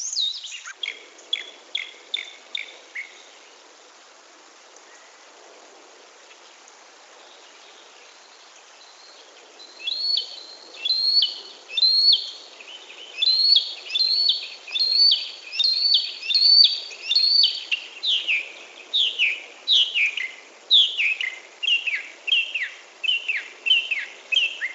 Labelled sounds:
Northern Mockingbird (Mimus polyglottos)
- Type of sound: song